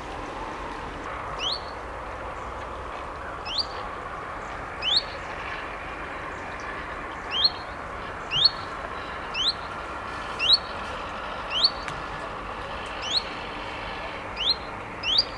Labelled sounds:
Common Chiffchaff (Phylloscopus collybita)
- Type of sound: call